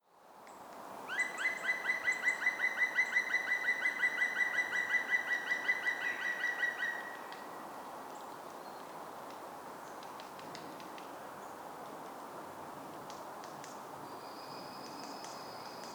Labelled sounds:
Black Woodpecker (Dryocopus martius)
- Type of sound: drumming, song
- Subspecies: martius
- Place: Ballan-Miré, Indre-et-Loire, Centre, France
- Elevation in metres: 90
- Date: 2016-01-01 11:30